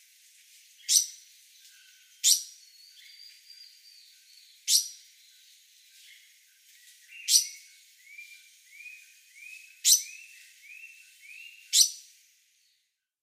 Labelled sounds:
Black-cheeked Gnateater (Conopophaga melanops)
- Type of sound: call
- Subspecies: melanops
- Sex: male
- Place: 4x4 Trail, Reserva Ecológica de Guapiaçu, RJ, Brazil
- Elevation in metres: 190
- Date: 2015-09-18 08:30